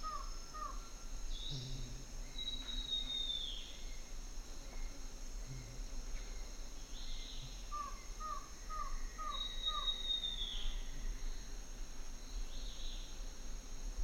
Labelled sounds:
White-shouldered Antshrike (Thamnophilus aethiops)